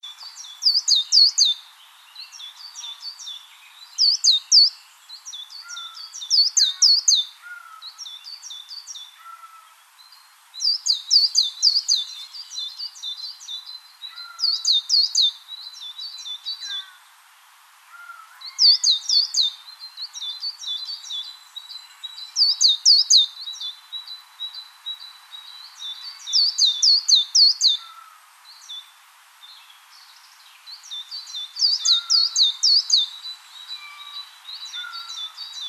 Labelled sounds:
Coal Tit (Periparus ater)
- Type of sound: song
- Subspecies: sardus
- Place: Cuglieri, Provincia di Oristano, Sardegna, Italy
- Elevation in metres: 750
- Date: 2017-05-15 14:30
- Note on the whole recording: same ind. as XC370652